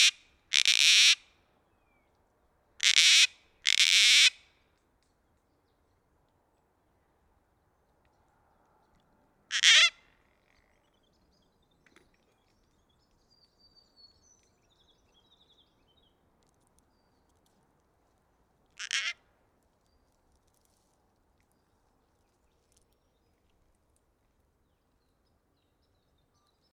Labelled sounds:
Gang-gang Cockatoo (Callocephalon fimbriatum)
- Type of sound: call